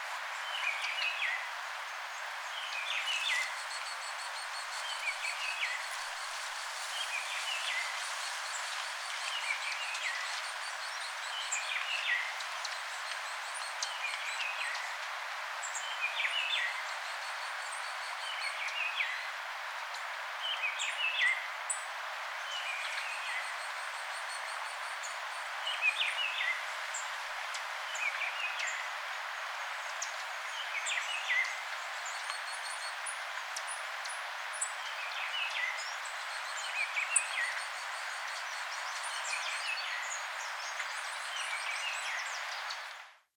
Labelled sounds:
Rufous-browed Peppershrike (Cyclarhis gujanensis)
- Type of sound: song